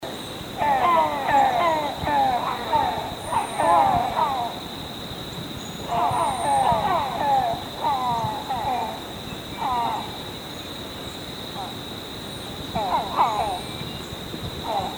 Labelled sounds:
Rufous Hornbill (Buceros hydrocorax)
- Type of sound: call
- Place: Above Catigan Village, Mt Apo, Davao del Sur, Davao Region, Philippines
- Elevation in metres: 1100
- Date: 1985-03-22 09:00
- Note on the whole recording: Several birds flying around, far below trail on slopes of Mount Talomo. Different cuts